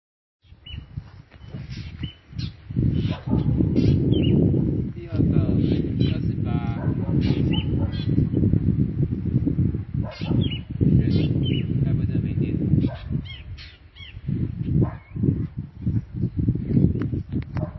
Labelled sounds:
Black Drongo (Dicrurus macrocercus)
- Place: Dongyanshan Country Forest Recreation Area (Drop Off Bus Stop), Taoyuan City, Taiwan
- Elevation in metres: 850
- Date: 2021-11-04 14:30